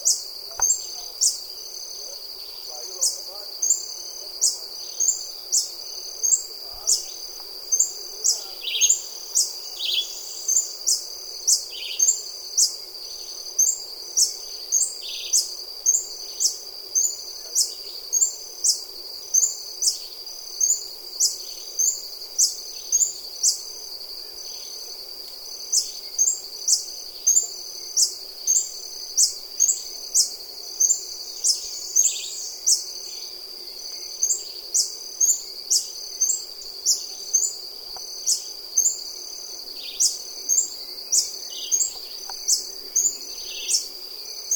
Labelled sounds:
Scale-throated Hermit (Phaethornis eurynome)
- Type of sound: song